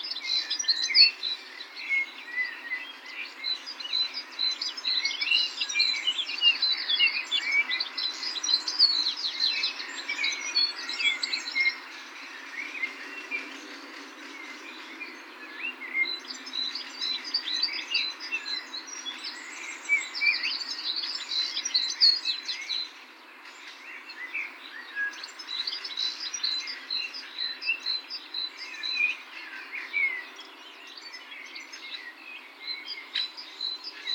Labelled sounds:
European Goldfinch (Carduelis carduelis)